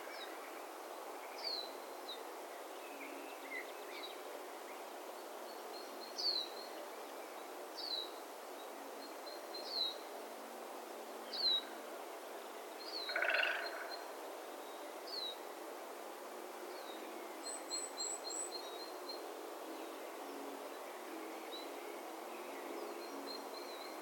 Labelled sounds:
Great Spotted Woodpecker (Dendrocopos major)